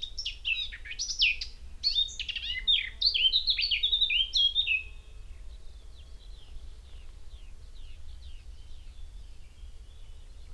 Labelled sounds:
Eurasian Blackcap (Sylvia atricapilla)
- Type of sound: song